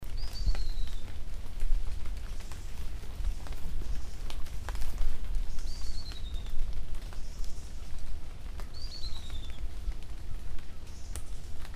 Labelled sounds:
Scaled Antbird (Drymophila squamata)
- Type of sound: song
- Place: Sítio do Cervo, Miracatú-SP, Brazil
- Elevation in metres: 50
- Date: 2008-08-17 07:00
- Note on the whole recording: Thanks to Jeremy Minns for identifying these vocalizations